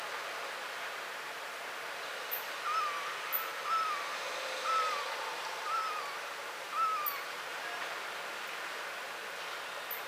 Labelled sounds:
Great Spotted Cuckoo (Clamator glandarius)
- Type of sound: call, flight call, nocturnal flight call
- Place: Montpellier, Hérault, Occitanie, France
- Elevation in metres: 40
- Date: 2024-03-22 20:37